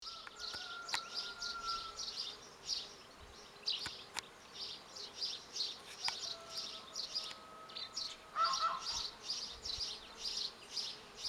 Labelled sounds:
Eurasian Tree Sparrow (Passer montanus)
- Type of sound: song
- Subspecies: montanus
- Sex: male
- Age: adult
- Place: Toky, Pidvolochys'kyi district, Ternopil's'ka oblast, Ukraine
- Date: 2022-05-11 14:12